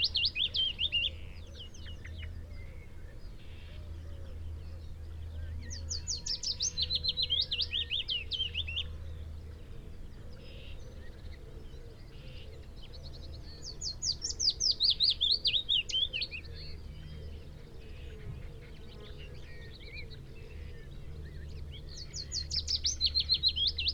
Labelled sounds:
Willow Warbler (Phylloscopus trochilus)
- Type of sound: song